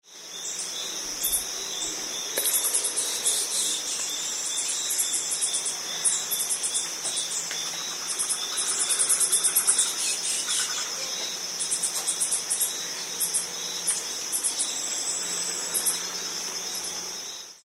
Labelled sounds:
Blue-necked Tanager (Stilpnia cyanicollis)
- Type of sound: song
- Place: PRN Barbas-Bremen // Circuito Turistico Sur Oriente, Pereira, Risaralda, Colombia
- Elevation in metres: 2000
- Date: 2019-02-12 10:00